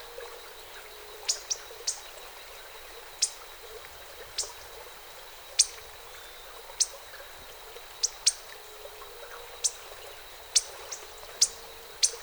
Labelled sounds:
Magpie Tanager (Cissopis leverianus)
- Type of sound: call